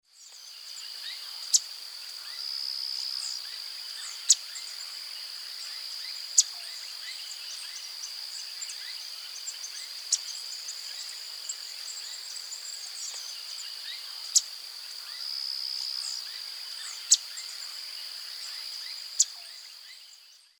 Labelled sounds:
Blackburnian Warbler (Setophaga fusca)
- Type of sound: call, foraging calls
- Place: Napo: 'Cabañas San Isidro', 1-2 km SW Cosanga, Ecuador
- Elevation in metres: 2050